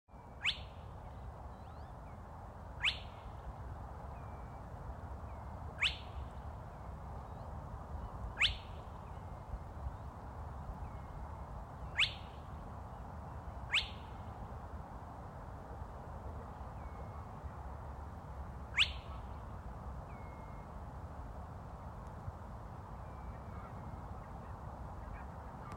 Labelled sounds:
Spotted Crake (Porzana porzana)
- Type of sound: song
- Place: Bjärred, Lomma Municipality, Skåne län, Sweden
- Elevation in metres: 0
- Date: 2024-03-21 20:45
- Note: First March record for Scania